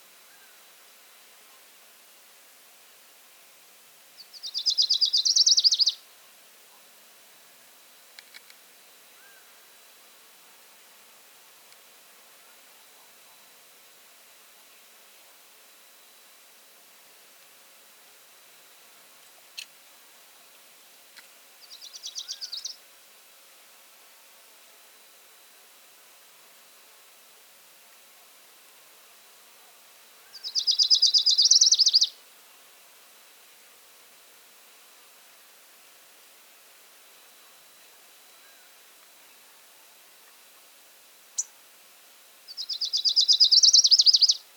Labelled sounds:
Lucy's Warbler (Leiothlypis luciae)
- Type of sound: song